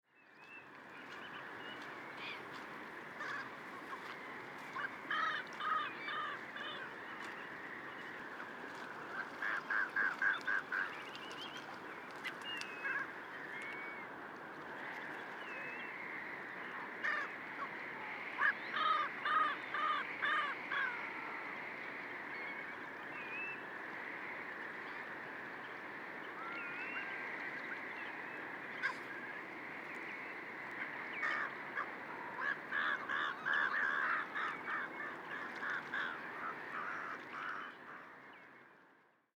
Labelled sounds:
Slender-billed Gull (Chroicocephalus genei)
- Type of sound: call
- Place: Bandar Abbas beach, Hormozgan Province, Iran
- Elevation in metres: 10
- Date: 2017-04-09 17:32